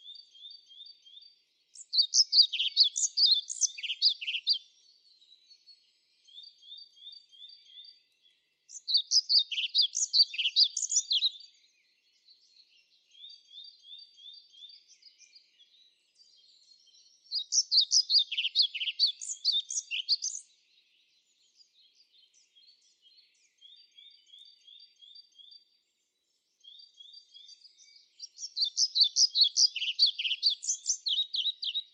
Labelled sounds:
European Pied Flycatcher (Ficedula hypoleuca)
- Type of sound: song